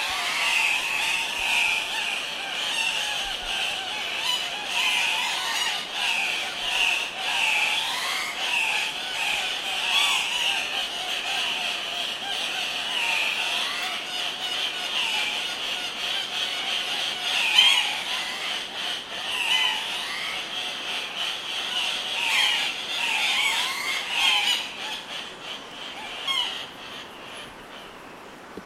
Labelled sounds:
Andean Cock-of-the-rock (Rupicola peruvianus)
- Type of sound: call